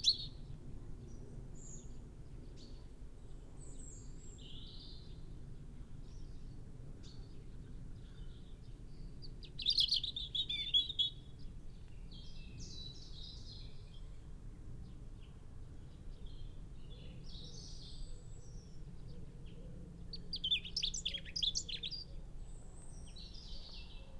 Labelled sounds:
European Robin (Erithacus rubecula)
- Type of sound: song